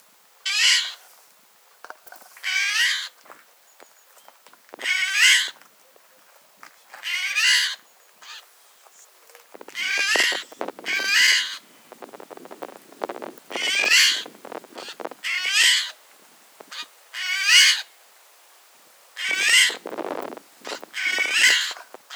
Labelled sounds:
Eurasian Jay (Garrulus glandarius)
- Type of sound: song, subsong
- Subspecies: bispecularis
- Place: Almora (near Saur), Kumaon Division, Uttarakhand, India
- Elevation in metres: 2300
- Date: 2023-02-15 08:00